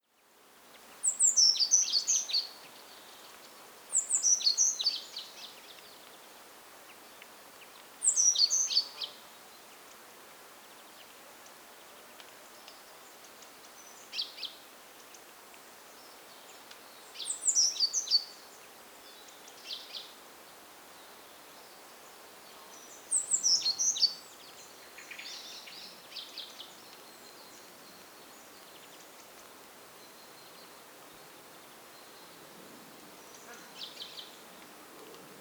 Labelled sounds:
African Blue Tit (Cyanistes teneriffae)
- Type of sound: call
- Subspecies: ultramarinus
- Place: Forêt de Rafraf, Rafraf, Ras Jebel, Gouvernorat de Bizerte, Tunisia
- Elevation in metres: 40
- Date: 2015-11-12 08:30